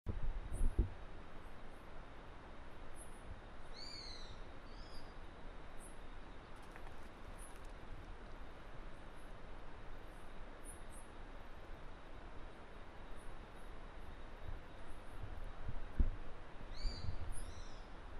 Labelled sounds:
Javan Scops Owl (Otus angelinae)
- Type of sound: call
- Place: Gede Pangrango National Park, West Java Province, Java, Indonesia
- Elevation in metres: 1700
- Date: 2015-09-22 19:30
- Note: Whispering in the background between calls cut out. No other modifications. Wav available